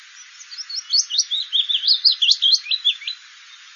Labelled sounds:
Willow Warbler (Phylloscopus trochilus)
- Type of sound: song
- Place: Merskenheide, Opsterland, Friesland, Netherlands
- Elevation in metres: 0
- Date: 2014-03-31 19:30